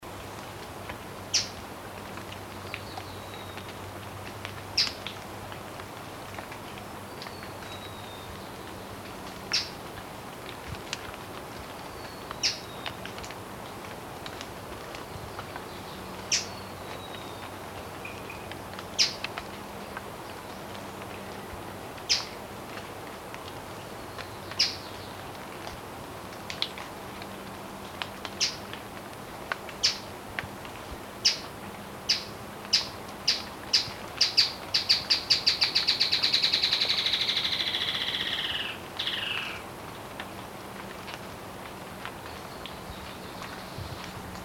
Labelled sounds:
Ash-colored Tapaculo (Myornis senilis)
- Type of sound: song
- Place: Zamora-Chinchipe: camp on Ventanilla-Christopher Parson trail, Reserva Tapichalaca, Ecuador
- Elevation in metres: 2650
- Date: 2005-09-02 08:30